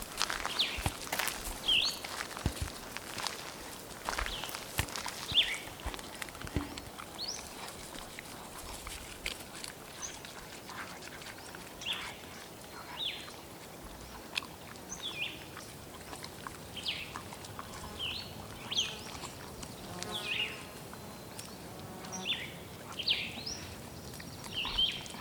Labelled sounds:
Plumbeous Vireo (Vireo plumbeus)
- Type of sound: song
- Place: Big Elk Meadows Trail, United States
- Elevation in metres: 2300
- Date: 2018-06-12 10:55
- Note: Natural vocalization of two birds moving in a stand of Ponderosa Pines